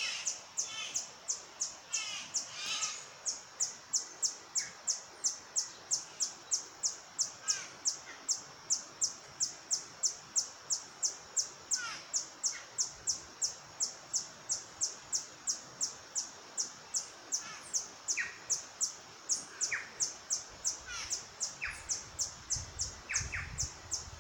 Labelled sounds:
Rufous-tailed Hummingbird (Amazilia tzacatl)
- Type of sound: song